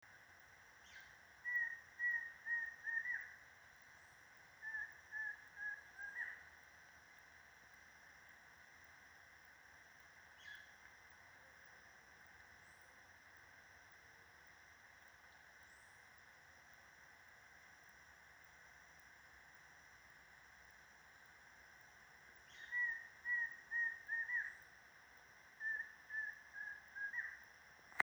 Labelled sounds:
Mouse-colored Antshrike (Thamnophilus murinus)
- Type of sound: song
- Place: Cruzeiro do Sul, Acre, Brazil
- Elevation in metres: 200
- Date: 2021-10-07 07:00